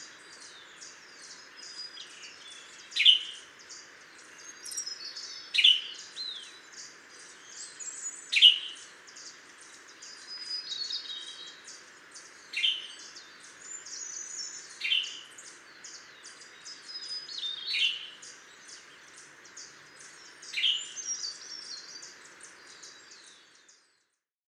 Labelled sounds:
Flame-colored Tanager (Piranga bidentata)
- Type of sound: song